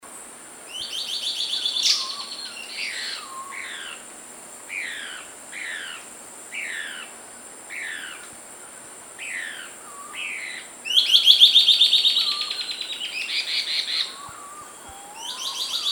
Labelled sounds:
Bicolored Antbird (Gymnopithys bicolor)
- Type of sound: song
- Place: Rio Silanche, Pedro Vicente Maldonado, Pichincha, Ecuador
- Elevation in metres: 450
- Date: 2009-06-01 13:30
- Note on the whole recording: Several birds calling around an area of ants